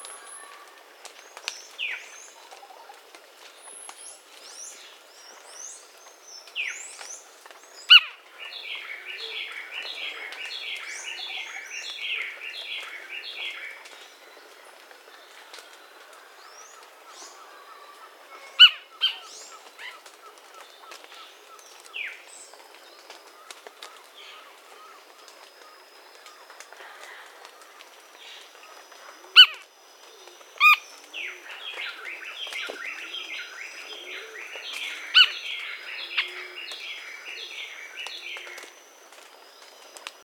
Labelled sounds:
Plain-crowned Spinetail (Synallaxis gujanensis)
- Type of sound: song